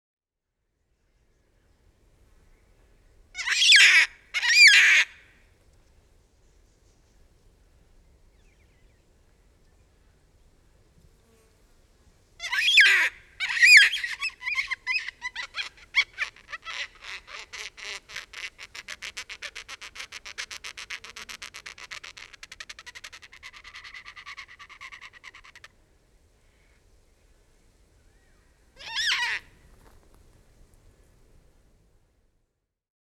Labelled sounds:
Yellow-tailed Black Cockatoo (Zanda funerea)
- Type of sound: call
- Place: Ansons Bay, Break O'Day Council, Tasmania, Australia
- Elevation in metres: 10
- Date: 2020-11-21 16:00